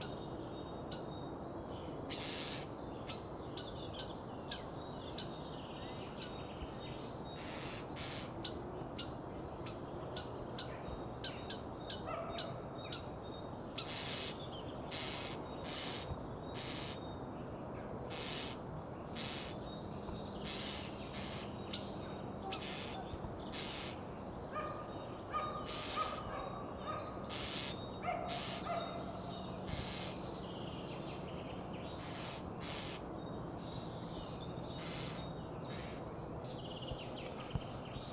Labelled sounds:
Common Starling (Sturnus vulgaris)
- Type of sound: call